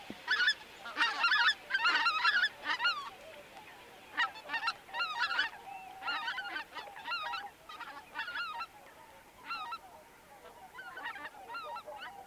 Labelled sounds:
Greater White-fronted Goose (Anser albifrons)
- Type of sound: flight call
- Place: Gmina Rydzyna (near Tarnowa Łąka), Leszno County, Greater Poland Voivodeship, Poland
- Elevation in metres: 80
- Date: 2022-03-06 09:39
- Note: Flooded meadows in a small river valley with small scattered reed beds. Flock of ca. 100 birds above recordist. No edit